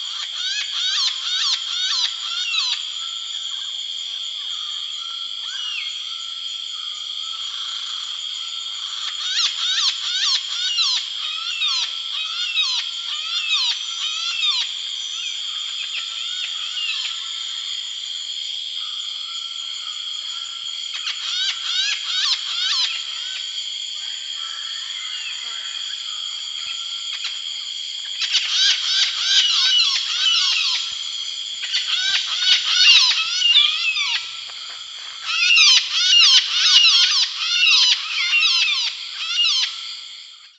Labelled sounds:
Red-fan Parrot (Deroptyus accipitrinus)
- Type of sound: call